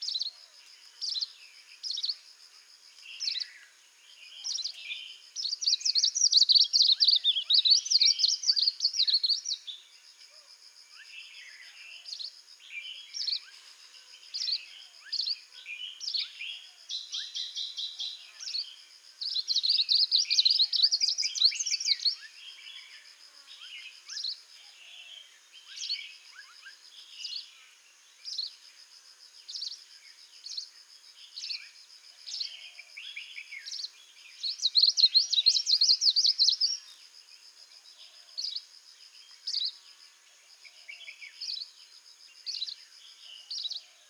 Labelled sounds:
Two-barred Warbler (Phylloscopus plumbeitarsus)